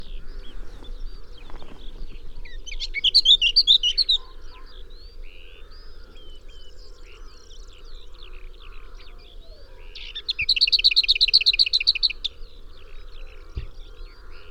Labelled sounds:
Lesser Whitethroat (Curruca curruca)
- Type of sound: song
- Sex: male
- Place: Ryedale District (near Helperthorpe), North Yorkshire, England, United Kingdom
- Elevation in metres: 80
- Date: 2009-05-17 05:42
- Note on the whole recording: Lesser whitethroat song ... not filtered ... parabolic ... traffic noise